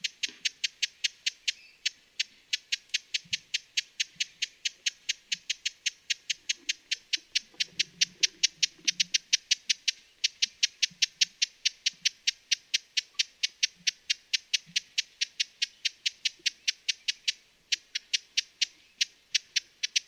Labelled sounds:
Broad-billed Hummingbird (Cynanthus latirostris)
- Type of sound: call